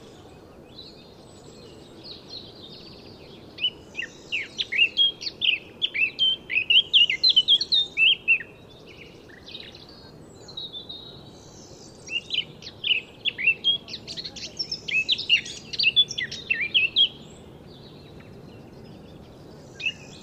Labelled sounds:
Eurasian Blackcap (Sylvia atricapilla)
- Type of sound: song